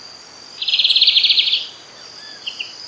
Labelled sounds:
Lined Seedeater (Sporophila lineola)
- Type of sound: song
- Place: Firminópolis, Goiás, Brazil
- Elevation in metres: 600
- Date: 2022-03-18 7:29